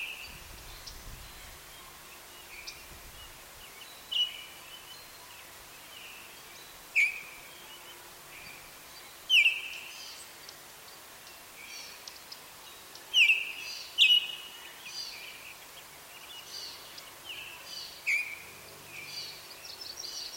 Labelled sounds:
Baltimore Oriole (Icterus galbula)
- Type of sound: song